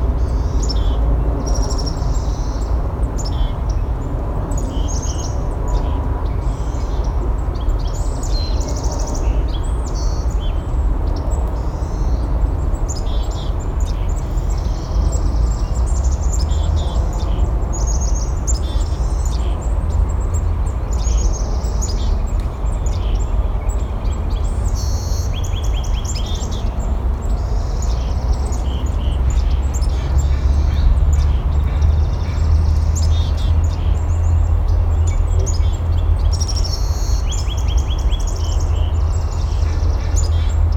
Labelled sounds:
Black-capped Chickadee (Poecile atricapillus)
- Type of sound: call